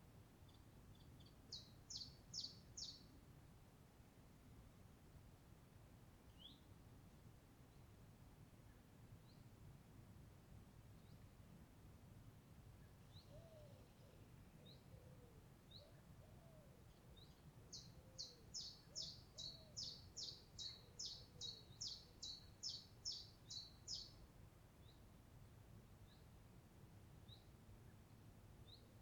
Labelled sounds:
Common Chiffchaff (Phylloscopus collybita)